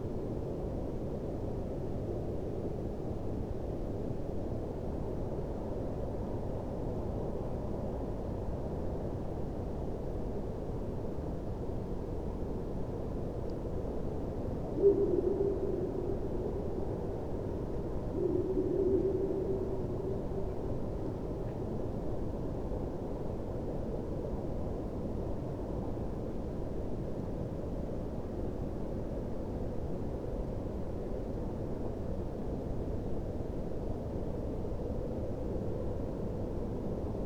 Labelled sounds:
Ural Owl (Strix uralensis)
- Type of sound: song